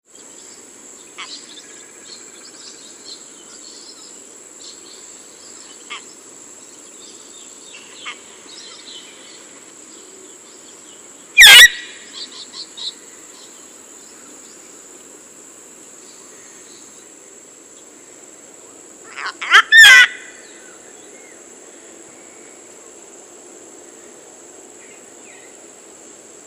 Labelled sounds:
Palm Cockatoo (Probosciger aterrimus)
- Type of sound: call
- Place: Batanta Island, Papua Barat, Indonesia
- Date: 2009-07-24